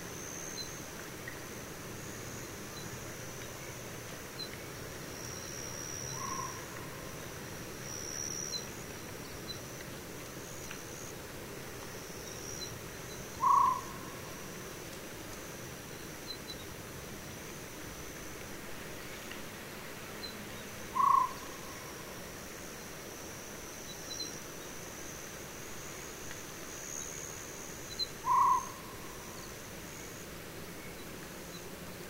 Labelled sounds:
Arabian Scops Owl (Otus pamelae)
- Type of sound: song